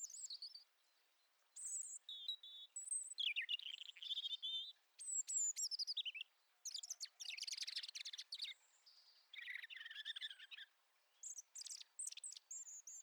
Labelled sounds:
European Robin (Erithacus rubecula)